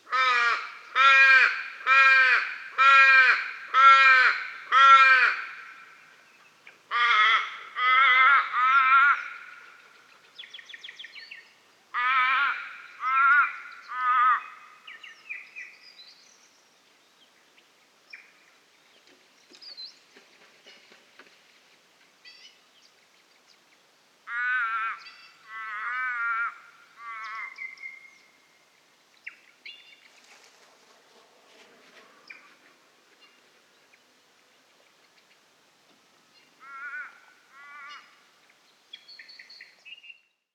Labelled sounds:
Australian Raven (Corvus coronoides)
- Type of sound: call